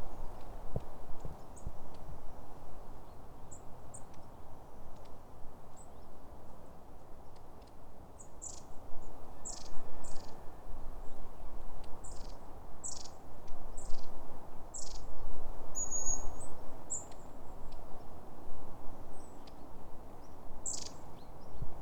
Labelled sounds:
Long-tailed Tit (Aegithalos caudatus)